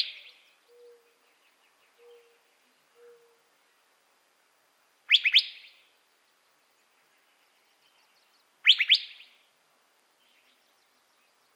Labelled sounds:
Curve-billed Thrasher (Toxostoma curvirostre)
- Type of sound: call